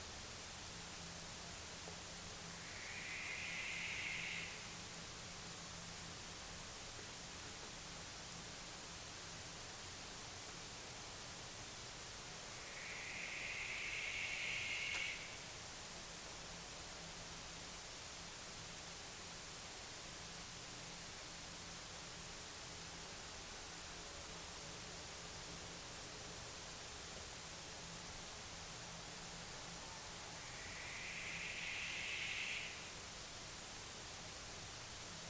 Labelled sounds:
Western Barn Owl (Tyto alba)
- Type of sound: call
- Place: Plourhan, Côtes-d'Armor, Bretagne, France
- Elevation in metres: 80
- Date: 2020-07-10 04:00